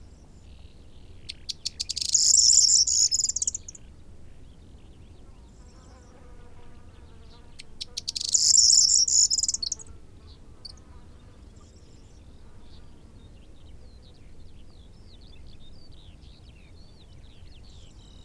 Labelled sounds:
Corn Bunting (Emberiza calandra)
- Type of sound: song